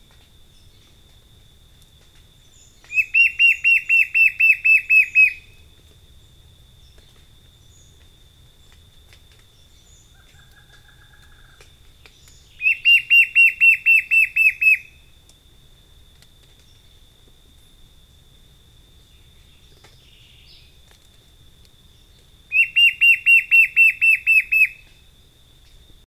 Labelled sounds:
White-shouldered Fire-eye (Pyriglena leucoptera)
- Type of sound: song